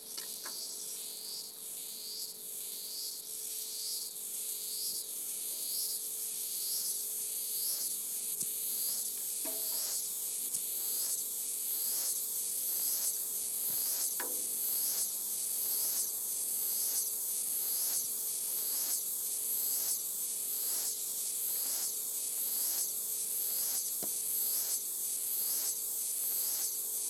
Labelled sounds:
Stripe-winged Grasshopper (Stenobothrus lineatus)
- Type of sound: courtship song